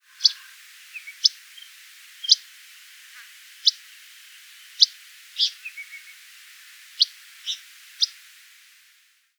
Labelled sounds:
Green-winged Pytilia (Pytilia melba)
- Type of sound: call
- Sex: female
- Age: adult
- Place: City of Matlosana (near Klerksdorp), Southern DC, North West, South Africa
- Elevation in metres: 1300
- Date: 2019-12-01 17:30
- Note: Calling from deep in bush